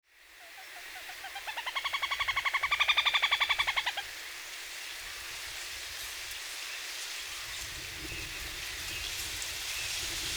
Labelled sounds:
Little Grebe (Tachybaptus ruficollis)
- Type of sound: song
- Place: Hornborgasjön, Västra Götaland, Sweden
- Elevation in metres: 120
- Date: 1968-06-18 00:00